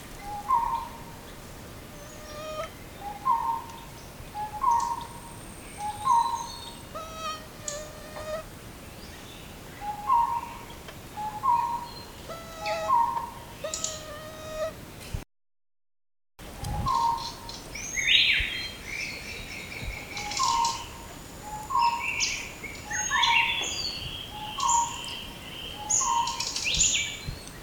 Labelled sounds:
Lineated Barbet (Psilopogon lineatus)
- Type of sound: song
- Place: Sai Yok, Sai Yok District, Kanchanaburi, Thailand
- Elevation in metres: 90
- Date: 2022-02-06 09:00